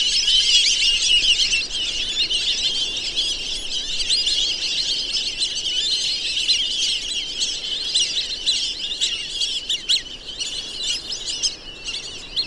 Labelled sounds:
Black-bellied Whistling Duck (Dendrocygna autumnalis)
- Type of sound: flight call
- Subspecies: fulgens
- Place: General Bravo, Nuevo León, Mexico
- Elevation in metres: 260
- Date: 2017-07-21 11:00
- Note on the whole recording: Wildtronics mono amplified Tascam DR05 windy, around 350 birds at a small lagoon. All adult any young